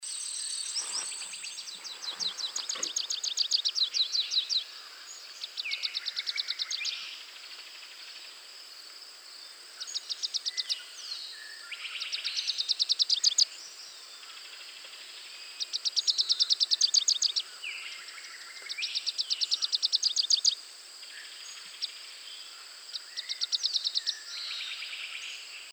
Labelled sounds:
Rufous-capped Warbler (Basileuterus rufifrons)
- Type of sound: song
- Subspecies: caudatus
- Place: Road to Santa Rosa at km 243 on Hwy 16, Sonora, Mexico
- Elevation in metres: 900
- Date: 2013-08-17 07:16